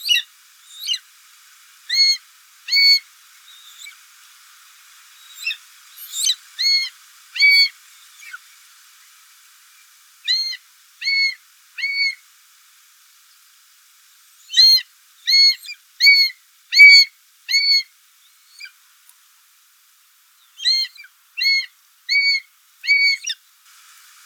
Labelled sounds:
Long-legged Buzzard (Buteo rufinus)
- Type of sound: call